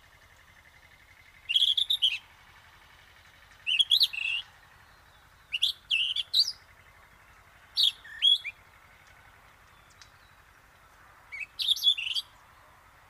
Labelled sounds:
Rufous-tailed Scrub Robin (Cercotrichas galactotes)
- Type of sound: song